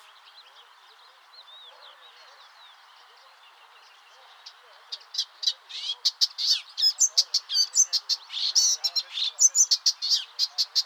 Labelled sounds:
Western Olivaceous Warbler (Iduna opaca)